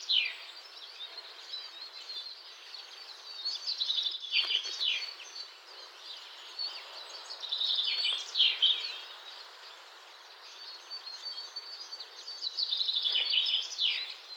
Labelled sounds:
Eurasian Siskin (Spinus spinus)